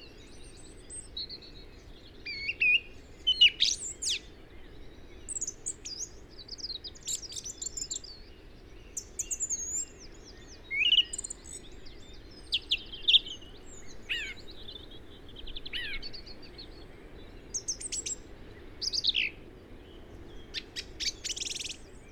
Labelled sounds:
Song Thrush (Turdus philomelos)
- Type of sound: song